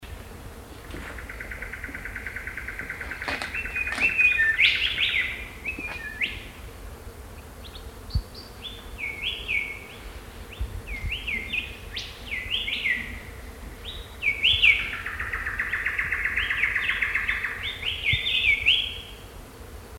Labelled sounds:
Lewin's Honeyeater (Meliphaga lewinii)
- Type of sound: song
- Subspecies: lewinii
- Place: Queensland: Brisbane Forest Park, ca. 20 km W Brisbane, Australia
- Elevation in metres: 130
- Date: 2006-11-17 13:25
- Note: Tape ref. 259-262)